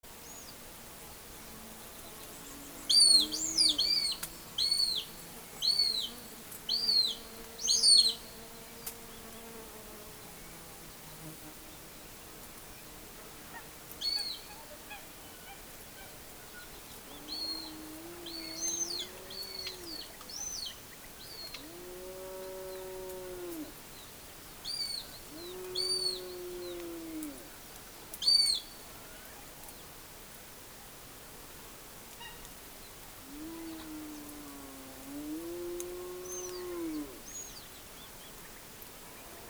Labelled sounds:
Western Marsh Harrier (Circus aeruginosus)
- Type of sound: call
- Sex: female
- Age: juvenile
- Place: Staroye Kotyakovo, Batyrevskiy rayon, Chuvash Republic, Russian Federation
- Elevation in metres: 170
- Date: 2014-07-24 06:00